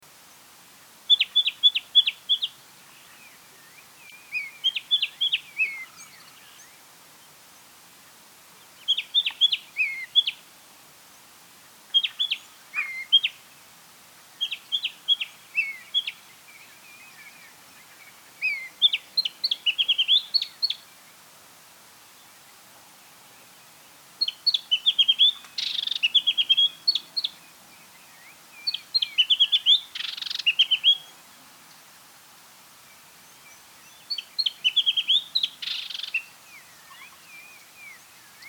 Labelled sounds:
Chestnut-vented Warbler (Curruca subcoerulea)
- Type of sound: song
- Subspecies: orpheana
- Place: Polokwane Game Reserve, Polokwane, Limpopo, South Africa
- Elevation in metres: 1300
- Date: 2019-10-30 06:45